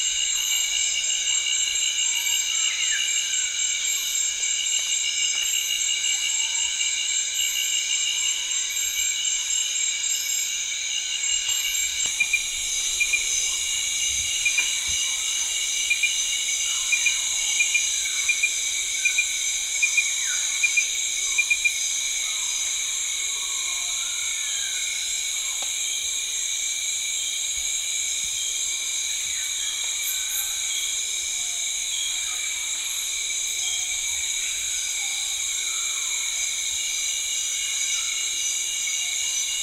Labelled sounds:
Grey Parrot (Psittacus erithacus)
- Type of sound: song